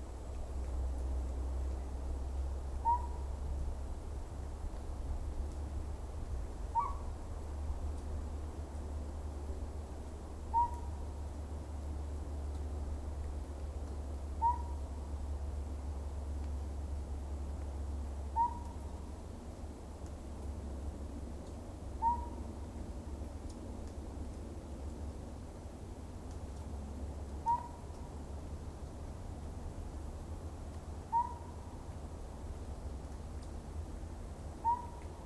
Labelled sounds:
Blue-throated Motmot (Aspatha gularis)
- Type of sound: song